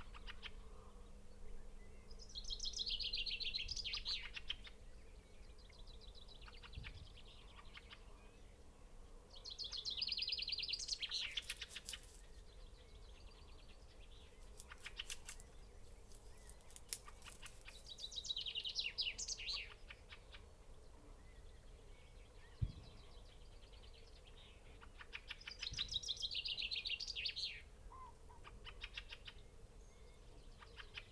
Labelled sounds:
Fieldfare (Turdus pilaris)